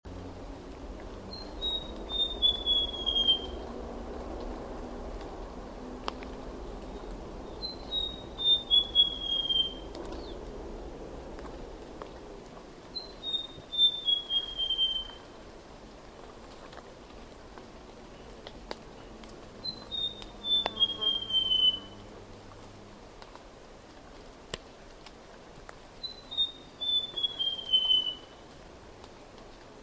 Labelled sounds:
Papuan Logrunner (Orthonyx novaeguineae)
- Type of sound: call
- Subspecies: victorianus
- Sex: male
- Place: 7 corners, near Tari Gap, Southern Highlands, Papua New Guinea
- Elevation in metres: 2700
- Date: 2014-04-22 10:30